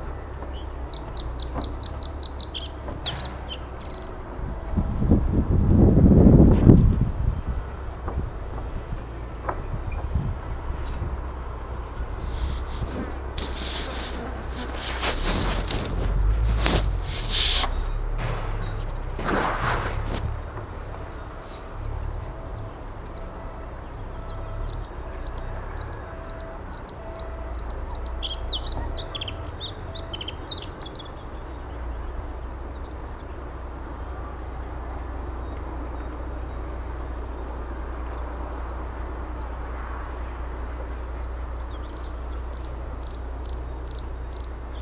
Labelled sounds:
Bluethroat (Luscinia svecica)
- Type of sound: song